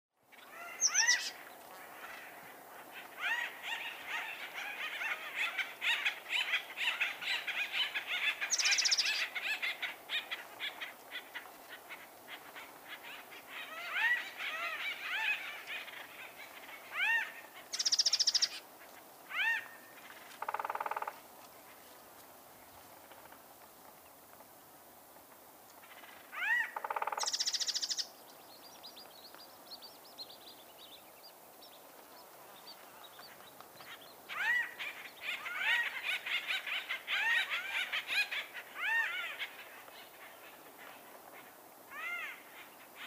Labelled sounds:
Acorn Woodpecker (Melanerpes formicivorus)
- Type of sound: call, drumming
- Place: Mount Laguna, Los Huecos Road, Cleveland National Forest, San Diego County, California, United States
- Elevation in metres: 1800
- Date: 2015-04-19 13:59
- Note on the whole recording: a dozen interacting birds, several showed begging behavior (including rapid wing flapping), perhaps some young birds included